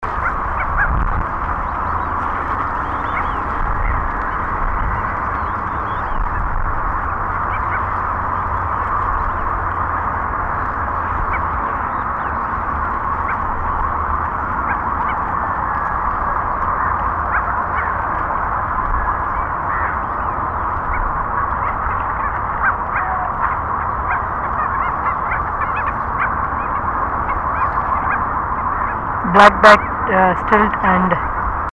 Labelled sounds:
White-backed Stilt (Himantopus melanurus)
- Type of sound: call
- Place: Miramar, San Justo Department, Cordoba, Argentina
- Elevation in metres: 80
- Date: 2004-12-18 11:00